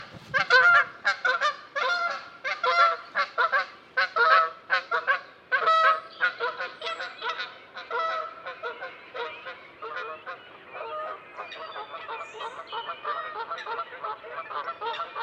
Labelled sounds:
Canada Goose (Branta canadensis)
- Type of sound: flight call
- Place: Arrondissement de Mons (near Hensies), Hainaut, Wallonia, Belgium
- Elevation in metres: 30
- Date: 2023-04-05 20:00
- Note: Not edited